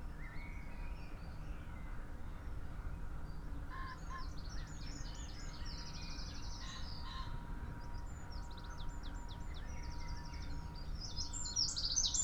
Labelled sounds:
Eurasian Wren (Troglodytes troglodytes)
- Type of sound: song